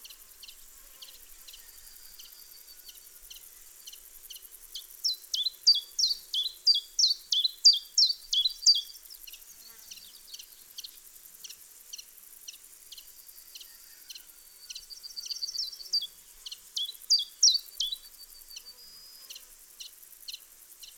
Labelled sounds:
Common Chiffchaff (Phylloscopus collybita)
- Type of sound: song